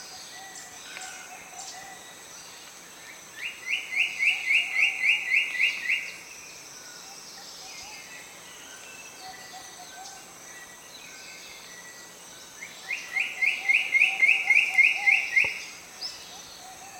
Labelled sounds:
Cocoa Woodcreeper (Xiphorhynchus susurrans)
- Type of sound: song
- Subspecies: costaricensis
- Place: Bahía Drake, Provincia de Puntarenas, Costa Rica
- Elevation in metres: 20
- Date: 2020-01-18 06:00